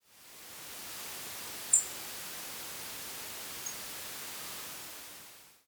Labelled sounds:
Song Thrush (Turdus philomelos)
- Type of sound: nocturnal flight call
- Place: Urbanização Mato Santo Espírito, Tavira, Faro, Portugal
- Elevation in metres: 30
- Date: 2020-10-25 03:07
- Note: Recorder: Zoom H1n Windscreen: Zoom WSU-1 Editing: Audacity (High-pass filter 3750Hz/6dB, sound normalized to -3dB)